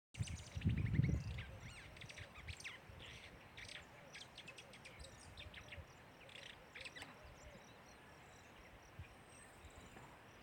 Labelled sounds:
White-browed Sparrow-Weaver (Plocepasser mahali)
- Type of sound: song
- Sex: male
- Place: Osoit, oloitoktok, Kenya
- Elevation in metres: 1400
- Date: 2020-02-03
- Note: natural vocallisations from an individual on top of a large albizia tree